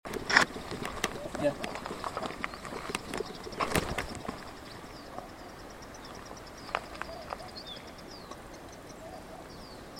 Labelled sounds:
Socotra Warbler (Incana incana)
- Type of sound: call
- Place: Aynhaft NP near Hadibo, Yemen
- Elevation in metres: 500
- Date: 2014-01-04 10:00
- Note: Calling from Croton scrub, giving the distinctive dry trill. Looks very like a Cisticola-type and now seemingly classified with that genus